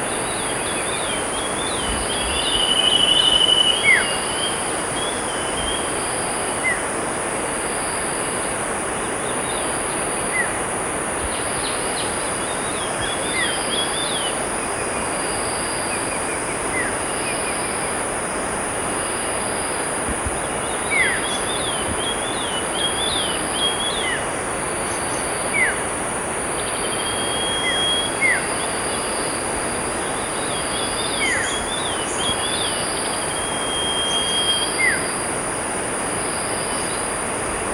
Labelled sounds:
Common Iora (Aegithina tiphia)
- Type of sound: song